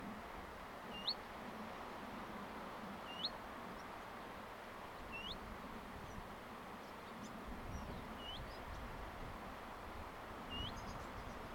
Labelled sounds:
Willow Warbler (Phylloscopus trochilus)
- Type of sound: alarm call, call
- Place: Arrondissement de Quimper (near Île de Sein), Finistere, Brittany, France
- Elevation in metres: 0
- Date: 2023-09-11 14:00